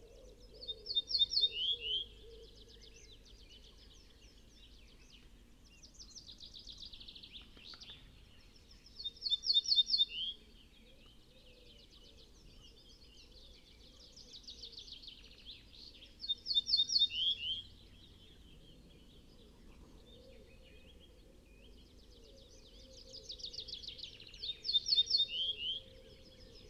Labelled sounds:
Ortolan Bunting (Emberiza hortulana)
- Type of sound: song